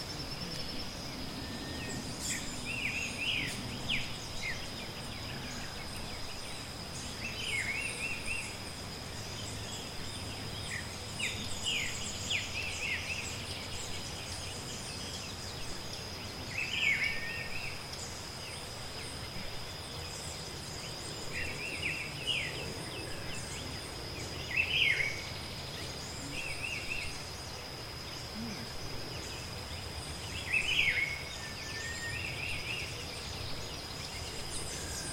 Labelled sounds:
Yellow-browed Shrike-Vireo (Vireolanius eximius)
- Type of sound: song
- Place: Guaduas, Cundinamarca, Colombia
- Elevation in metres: 1000
- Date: 2017-02-11 06:30
- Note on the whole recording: One individual was heard on forest interior on taller secondary forest. The vocalization is the recurrent "lu-lu-lu". Cut was edited of a longer cut that will available soon. Recording distance was 10 meters